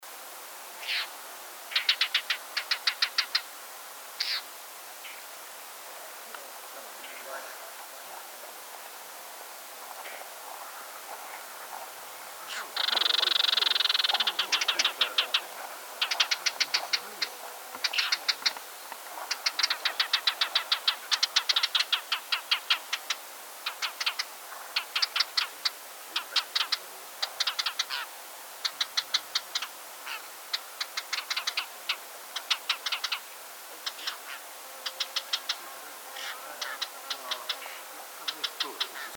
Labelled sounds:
Barred Warbler (Curruca nisoria)
- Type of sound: call
- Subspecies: merzbacheri
- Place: Gobi Gurvansaikhan National Park, Khankhongor, Umnugovi, Mongolia
- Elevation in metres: 2300
- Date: 2018-06-10 17:23